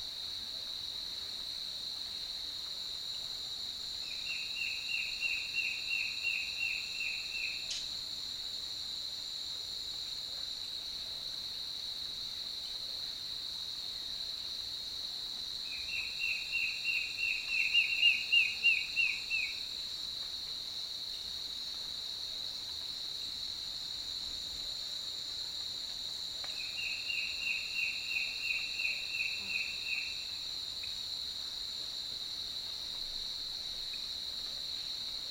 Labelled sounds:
Black-headed Antbird (Percnostola rufifrons)